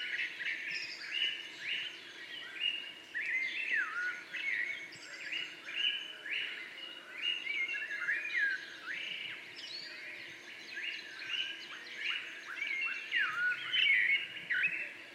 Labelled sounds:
Rufous-backed Thrush (Turdus rufopalliatus)
- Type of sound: song